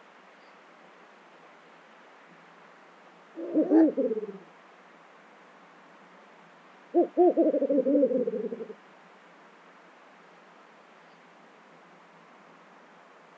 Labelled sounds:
Lesser Horned Owl (Bubo magellanicus)